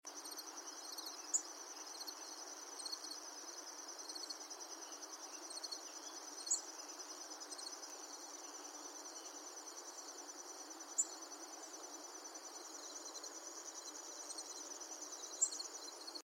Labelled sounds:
Nashville Warbler (Leiothlypis ruficapilla)
- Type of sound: flight call
- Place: Palmyra, NJ, United States
- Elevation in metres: 5
- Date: 2005-09-22
- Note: foraging bird